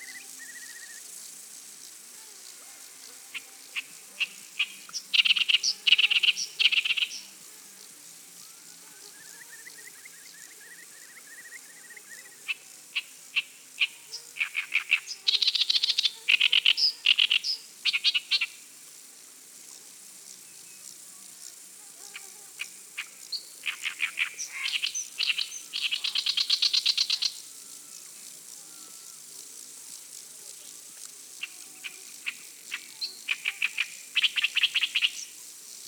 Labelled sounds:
Oriental Reed Warbler (Acrocephalus orientalis)
- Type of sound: song